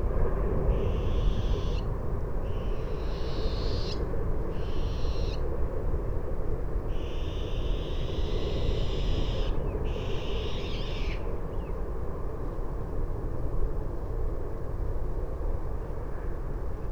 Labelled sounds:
Western Barn Owl (Tyto alba)